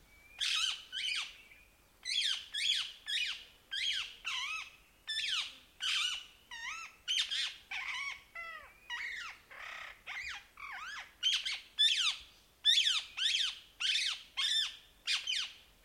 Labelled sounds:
Rose-ringed Parakeet (Psittacula krameri)
- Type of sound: song
- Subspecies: krameri
- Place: Parc National de la Comoé, near Kafolo., Ivory Coast
- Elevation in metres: 220
- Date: 2016-05-03 07:00